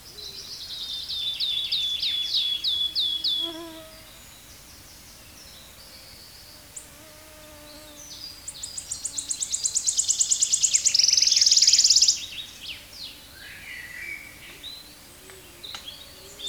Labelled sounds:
Wood Warbler (Phylloscopus sibilatrix)
- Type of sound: song